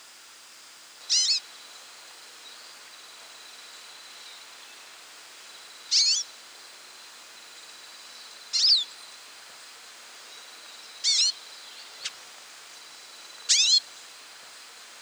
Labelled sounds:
Hooded Siskin (Spinus magellanicus)
- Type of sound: call
- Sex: male
- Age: adult
- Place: Parque Estadual da Serra da Cantareira, Guarulhos, São Paulo, Brazil
- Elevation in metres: 890
- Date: 1994-09-04 7:15
- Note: DCB 051-19